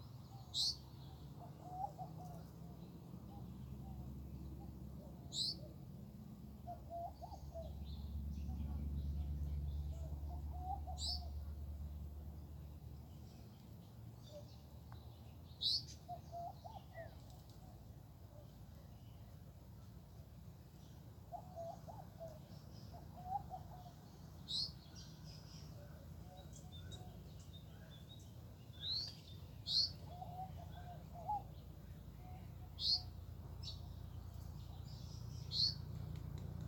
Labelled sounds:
Rufous-banded Honeyeater (Conopophila albogularis)